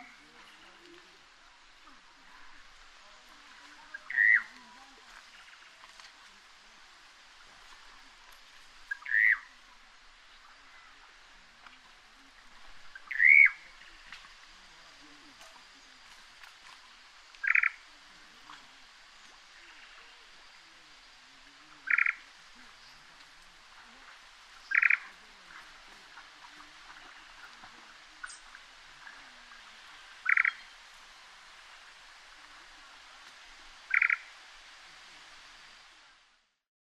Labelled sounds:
Papyrus Yellow Warbler (Calamonastides gracilirostris)
- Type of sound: song